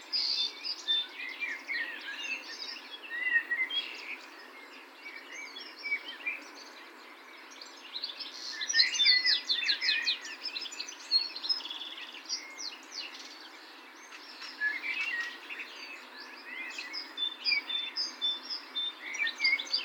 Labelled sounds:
European Goldfinch (Carduelis carduelis)